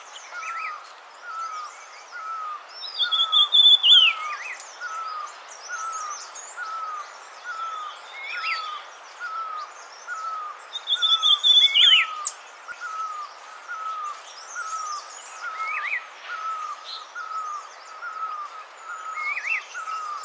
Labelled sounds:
Rufous Sibia (Heterophasia capistrata)
- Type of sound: song
- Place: Nainital (near Smanora Range), Kumaon Division, Uttarakhand, India
- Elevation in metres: 1600
- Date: 2023-02-17 09:20
- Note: One on open forest slope along Naini Tal- Khurpatal Bypass Road ,SW of Naini Tal